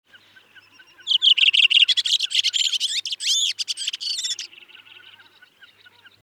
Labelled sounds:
Redwing (Turdus iliacus)
- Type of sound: song
- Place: Mývatn, Iceland
- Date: 2011-05-31 06:24